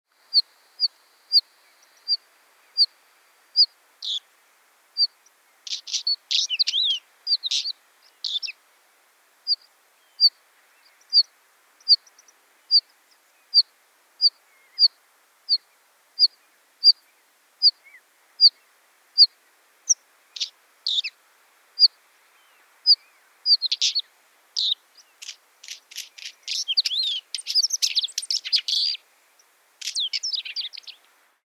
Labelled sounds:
Northern Wheatear (Oenanthe oenanthe)
- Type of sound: call, song
- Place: Flakstad, Nordland, Norway
- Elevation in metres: 10
- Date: 2018-05-30